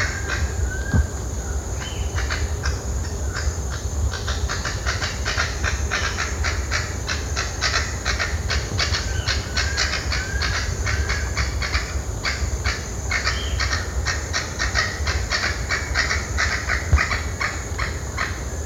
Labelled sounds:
Ivory-billed Aracari (Pteroglossus azara)
- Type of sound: call